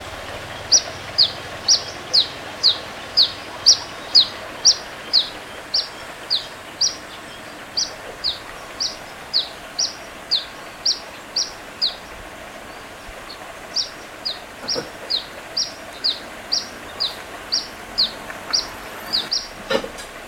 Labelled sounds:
Brown-throated Sunbird (Anthreptes malacensis)
- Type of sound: song
- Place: Bang Pra Non-hunting Area, Chon Buri, Thailand
- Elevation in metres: 30
- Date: 2022-07-14 08:00